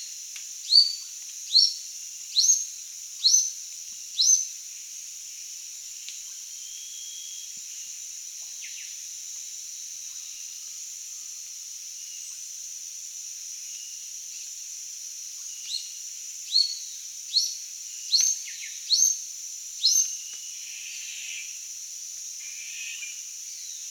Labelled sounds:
Orange-eyed Flatbill (Tolmomyias traylori)
- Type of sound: song